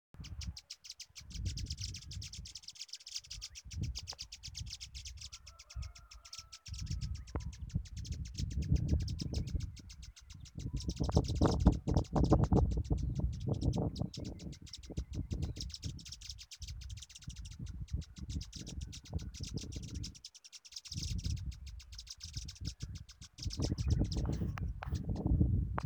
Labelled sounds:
Singing Cisticola (Cisticola cantans)
- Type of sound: alarm call, call
- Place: kwakilusu, oloitoktok, Kenya
- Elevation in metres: 1400
- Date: 2018-08-10 08:04
- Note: two birds calling in a small bush near the road